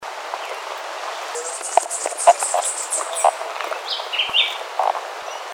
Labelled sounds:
Elfin Woods Warbler (Setophaga angelae)
- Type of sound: call, song
- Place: Maricao Forest, Puerto Rico
- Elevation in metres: 770
- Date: 2009-04-01 9:10
- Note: Song duet in response to playback from a pair. This rather colorless song (the 'zikzikzikzik' series) was normally given as a duet between members of a presumed pair, sometimes the presumed female simply chipping over the song of the male (much as in Myioborus melanocephalus and related forms)... very un-Dendroica-like